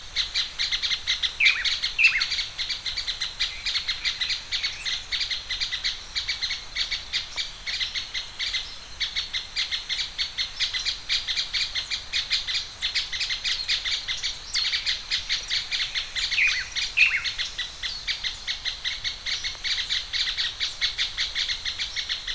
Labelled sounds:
Striated Softtail (Thripophaga macroura)
- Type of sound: duet
- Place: Boa Nova humid area, Bahia, Brazil
- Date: 2004-02-05 17:00
- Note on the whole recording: ID certainty 80%. (Archiv. tape 308 side A track 34 seq. A)